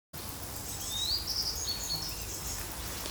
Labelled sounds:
Common Reed Bunting (Emberiza schoeniclus)
- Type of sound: Unusual song
- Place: Schleswig-Holstein (near Felm), Schleswig-Holstein, Germany
- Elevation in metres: 20
- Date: 2017-06-05 19:00
- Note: Unusual song from a small bush in an open meadow. Same bird as XC374100